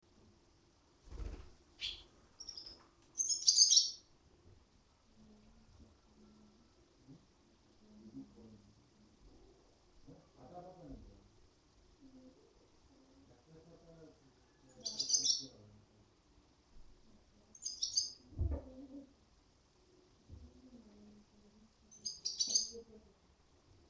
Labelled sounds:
Barn Swallow (Hirundo rustica)
- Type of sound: call
- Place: latpanchar, Darjeeling, West Bengal, India
- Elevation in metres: 1700
- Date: 2016-03-06 17:00
- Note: Calls were made before, during and after mating